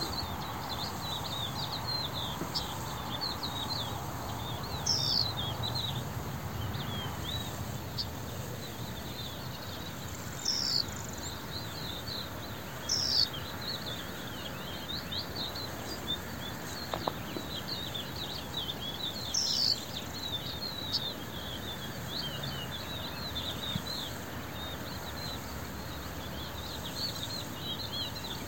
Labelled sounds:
Crested Lark (Galerida cristata)